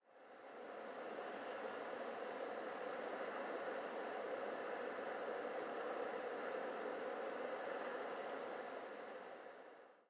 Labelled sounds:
European Pied Flycatcher (Ficedula hypoleuca)
- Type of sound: nocturnal flight call
- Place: Landsort, Nynäshamn Municipality, Stockholms län, Sweden
- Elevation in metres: 10
- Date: 2022-08-11 01:30